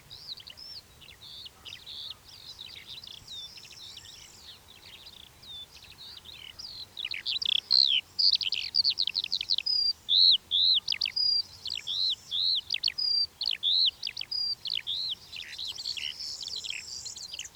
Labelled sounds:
Eurasian Skylark (Alauda arvensis)
- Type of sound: song